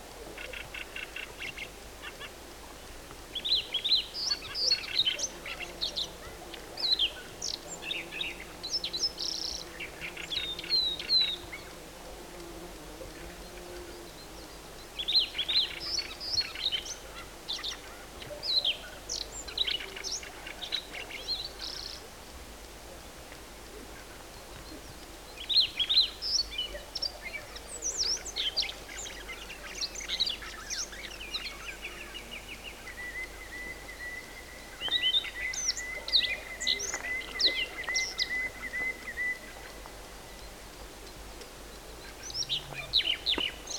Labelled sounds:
Siberian Rubythroat (Calliope calliope)
- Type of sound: song